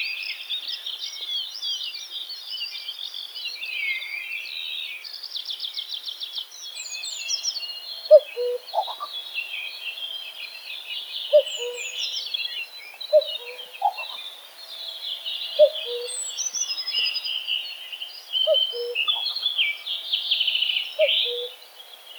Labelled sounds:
Common Cuckoo (Cuculus canorus)